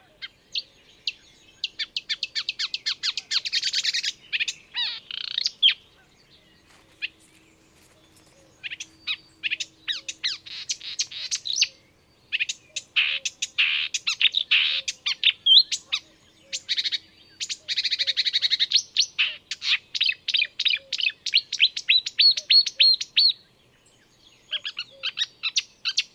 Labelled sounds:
Marsh Warbler (Acrocephalus palustris)
- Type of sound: song